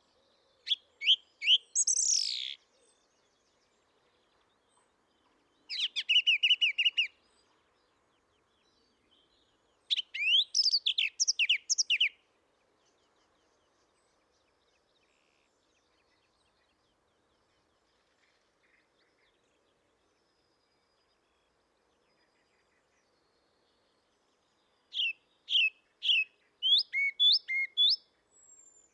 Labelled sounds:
Song Thrush (Turdus philomelos)